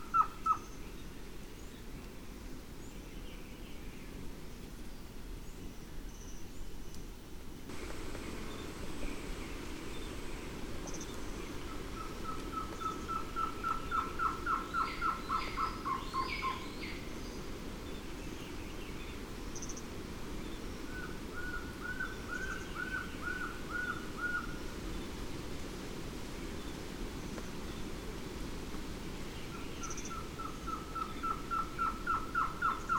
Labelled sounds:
Surucua Trogon (Trogon surrucura)
- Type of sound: song